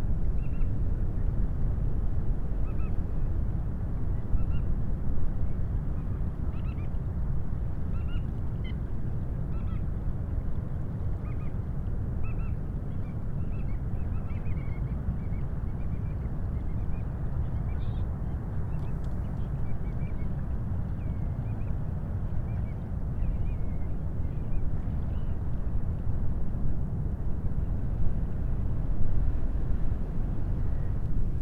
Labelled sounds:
Bar-tailed Godwit (Limosa lapponica)